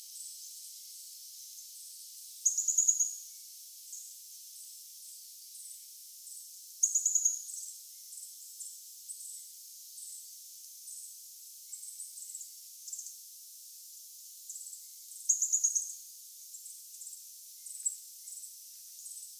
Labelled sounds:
Red-headed Tanager (Piranga erythrocephala)
- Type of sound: song
- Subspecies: candida
- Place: Reserva de la Chara Pinta (Tufted Jay Preserve), Sinaloa, Mexico
- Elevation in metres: 2200
- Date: 2020-07-10 07:30